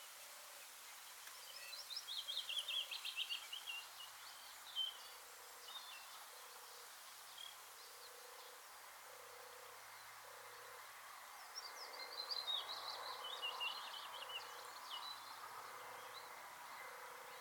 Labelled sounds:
Willow Warbler (Phylloscopus trochilus)
- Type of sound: song
- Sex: male
- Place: Noyelles-sur-Mer, Somme, Nord-Pas-de-Calais Picardie, France
- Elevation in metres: 0
- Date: 2022-06-04 10:30